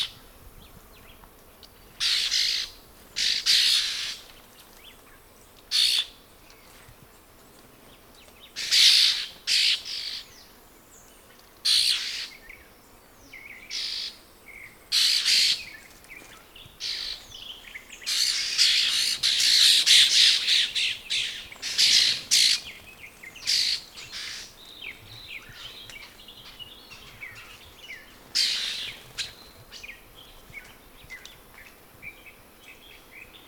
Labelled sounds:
Palmchat (Dulus dominicus)
- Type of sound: alarm call